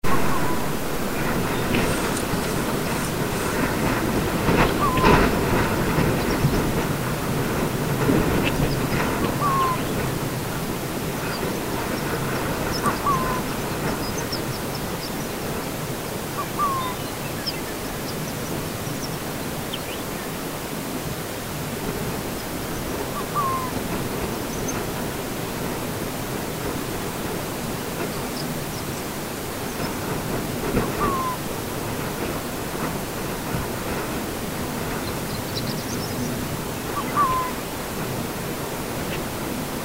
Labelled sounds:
Burrowing Owl (Athene cunicularia)
- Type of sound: song
- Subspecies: hypugaea
- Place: Bledsoe Ranch, Wrey, Colorado, United States
- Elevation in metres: 400
- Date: 2010-04-24
- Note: singing from its burrow, a bit windy at first